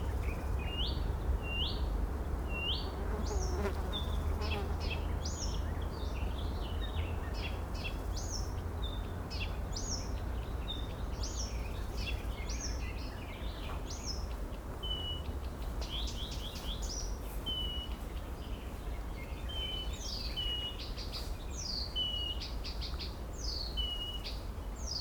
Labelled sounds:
Blyth's Reed Warbler (Acrocephalus dumetorum)
- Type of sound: song